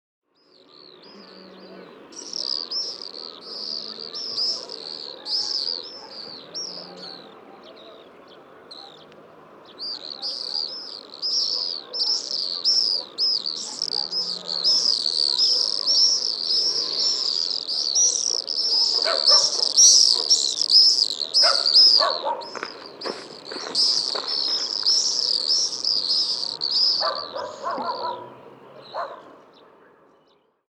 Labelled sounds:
Pacific Swift (Apus pacificus)
- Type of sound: parades en vol, song
- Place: Irkutsk, gorod Irkutsk, Irkutskaya oblast, Russian Federation
- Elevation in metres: 460
- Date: 2011-06-03 14:00